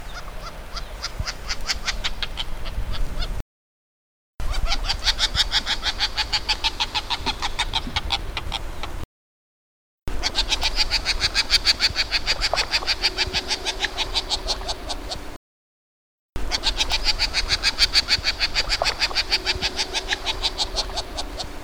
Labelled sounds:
Wattled Jacana (Jacana jacana)
- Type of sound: call
- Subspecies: hypomelaena
- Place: Chepo, Panamá, Panama
- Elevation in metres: 20
- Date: 2015-07-18 11:00